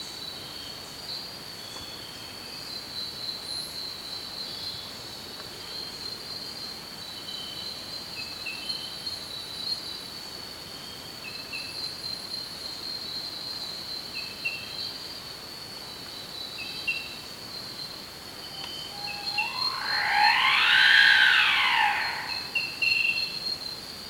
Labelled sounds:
Wattled Guan (Aburria aburri)
- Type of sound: song